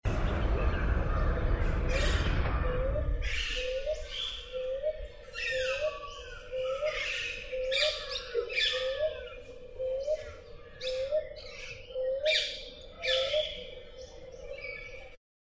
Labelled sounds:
Brown Hawk-Owl (Ninox scutulata)
- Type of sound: call
- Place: India Dehradun, Dehradun, Uttarakhand, India
- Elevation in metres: 600
- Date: 2013-03-08 21:30